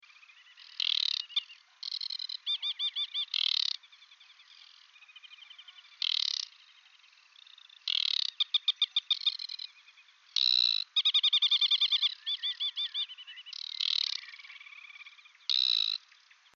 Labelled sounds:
Aquatic Warbler (Acrocephalus paludicola)
- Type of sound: few songs
- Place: Sporovsky Reserve, Belarus
- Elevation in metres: 146
- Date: 2010-05-28 20:45